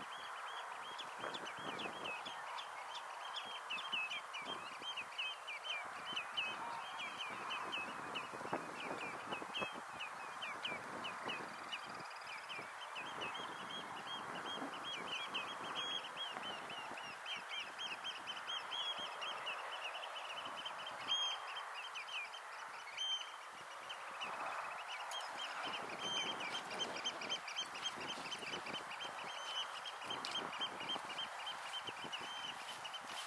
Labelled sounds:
Common Redshank (Tringa totanus)